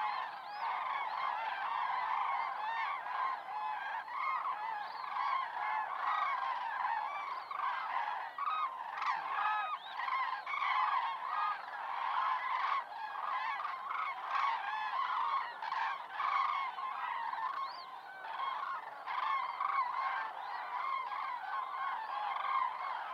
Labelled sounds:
Common Crane (Grus grus)